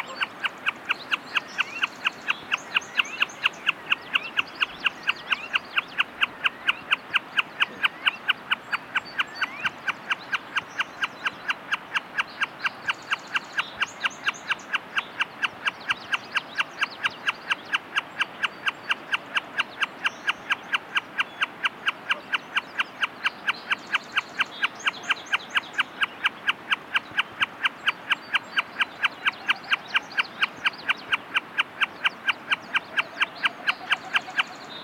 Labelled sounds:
Wilson's Snipe (Gallinago delicata)
- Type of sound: call